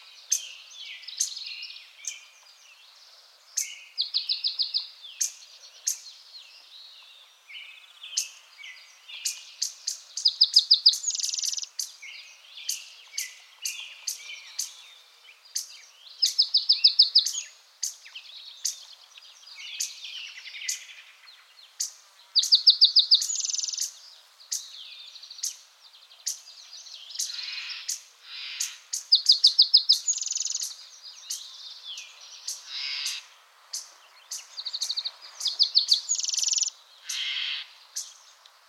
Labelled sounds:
Spotted Towhee (Pipilo maculatus)
- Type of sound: song